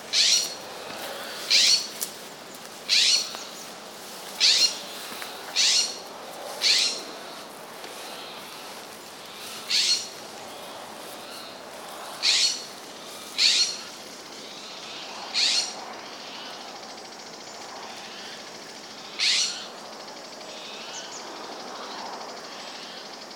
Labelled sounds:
California Scrub Jay (Aphelocoma californica)
- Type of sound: alarm call